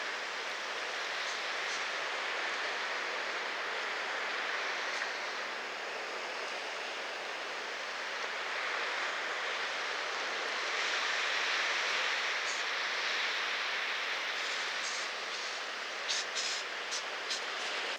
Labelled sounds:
Eurasian Reed Warbler (Acrocephalus scirpaceus)